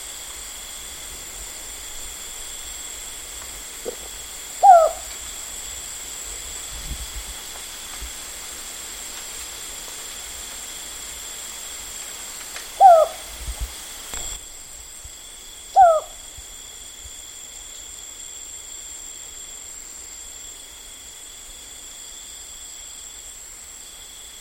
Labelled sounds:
Collared Scops Owl (Otus lettia)
- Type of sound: call